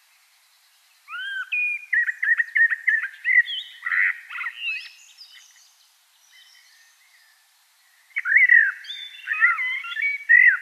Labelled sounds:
Common Blackbird (Turdus merula)
- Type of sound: song